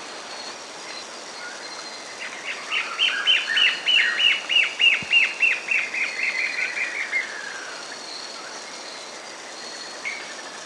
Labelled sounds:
Silvery-flanked Antwren (Myrmotherula luctuosa)
- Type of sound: song